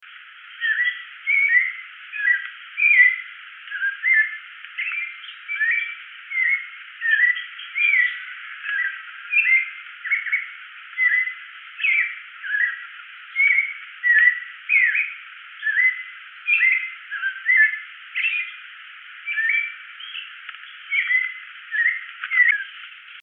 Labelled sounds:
Pale-vented Thrush (Turdus obsoletus)
- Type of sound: song
- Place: Omar Torrijos N.P., El Cope, Cocle province, Panama
- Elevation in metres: 1000
- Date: 2005-07-01